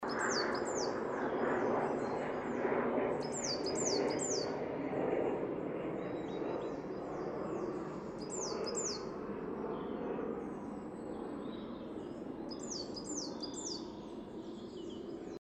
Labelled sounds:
Coal Tit (Periparus ater)
- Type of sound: song
- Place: Queen's Wood, Greater London, England, United Kingdom
- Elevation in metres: 80
- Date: 2016-02-11 10:30